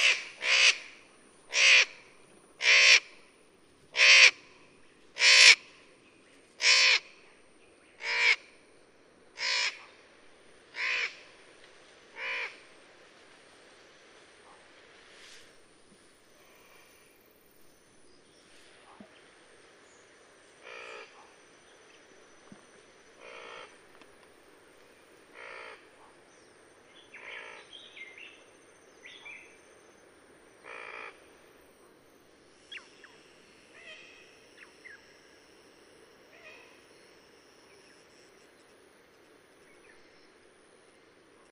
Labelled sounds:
Masked Shining Parrot (Prosopeia personata)
- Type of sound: call